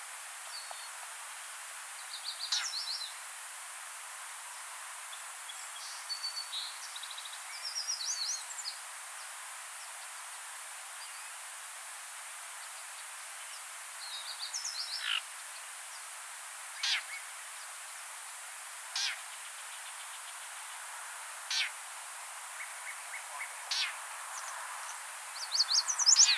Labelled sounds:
Yellow-breasted Chat (Icteria virens)